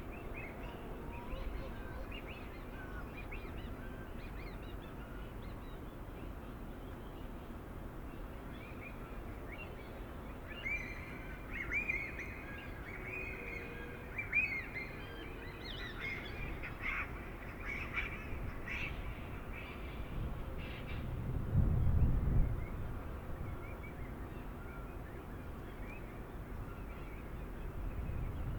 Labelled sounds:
Boyd's Shearwater (Puffinus boydi)